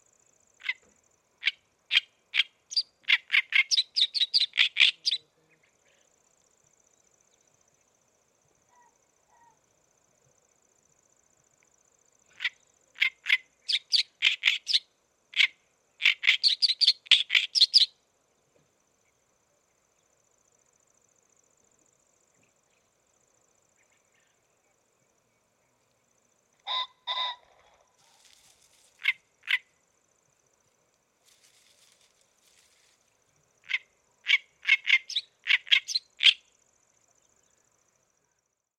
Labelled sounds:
Oriental Reed Warbler (Acrocephalus orientalis)
- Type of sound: song